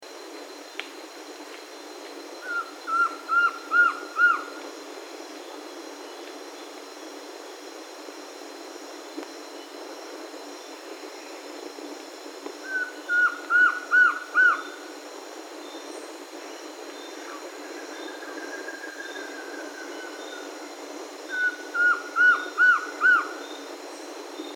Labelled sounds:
Collared Trogon (Trogon collaris)
- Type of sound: song
- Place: Carauari, State of Amazonas, Brazil
- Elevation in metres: 100
- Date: 2014-11-12 10:00